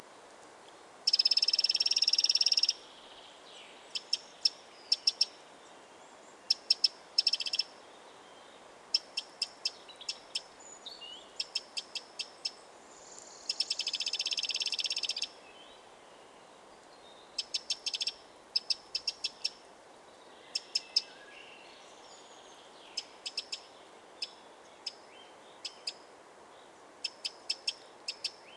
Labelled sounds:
Eurasian Wren (Troglodytes troglodytes)
- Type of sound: alarm call, call
- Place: Sobibór Forest, Włodawa, włodawski, lubelskie, Poland
- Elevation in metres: 170
- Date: 2021-05-12 19:05
- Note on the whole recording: automatic recorder SM4, wet mixed forest